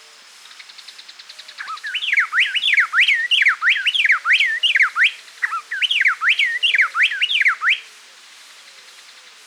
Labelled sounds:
Buff-breasted Wren (Cantorchilus leucotis)
- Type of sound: duet
- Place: Rio Araguaia, Parque Estadual do Cantão, Pium, Tocantins, Brazil
- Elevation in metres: 160
- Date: 1999-09-20 6:16
- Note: DCB 278-3e